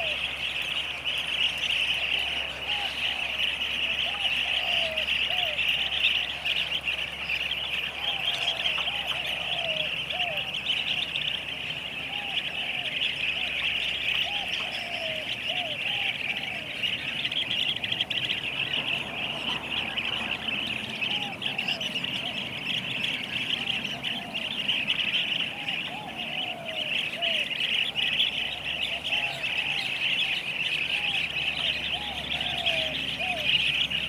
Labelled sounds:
Blue-tailed Bee-eater (Merops philippinus)
- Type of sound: call